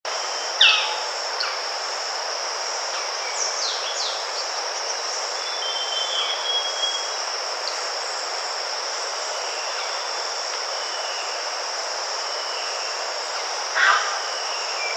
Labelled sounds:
Magnificent Bird-of-paradise (Diphyllodes magnificus)
- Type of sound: call, song
- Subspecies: magnificus
- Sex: male
- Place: Arfak Mountains, near Mokwan Village, West Papua, Indonesia
- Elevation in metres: 1250
- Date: 2013-08-03 16:52
- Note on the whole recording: Calls near the beginning, "song" near the end